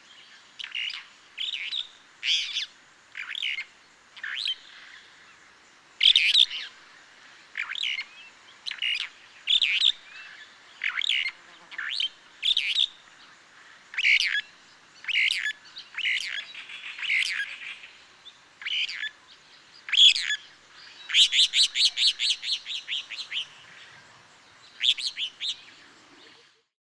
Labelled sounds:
Yellow-billed Shrike (Corvinella corvina)